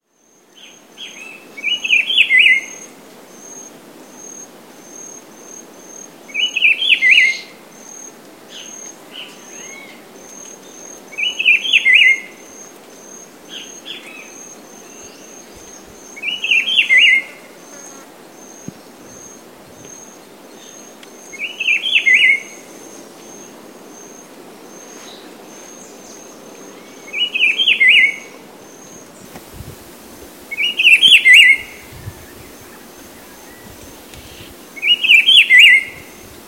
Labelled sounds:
Rufous-browed Peppershrike (Cyclarhis gujanensis)
- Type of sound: song
- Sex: male
- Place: Fazenda Bolandeira, Comandatuba, Una, Bahia State, Brazil
- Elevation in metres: 10
- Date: 2014-01-27 08:00
- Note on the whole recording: bird singing in "restinga area" near the beach